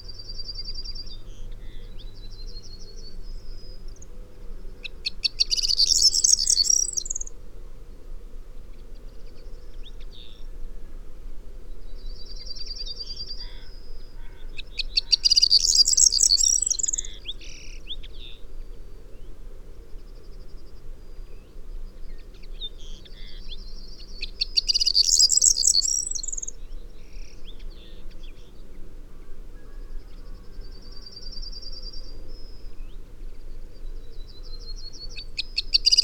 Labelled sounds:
Corn Bunting (Emberiza calandra)
- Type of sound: song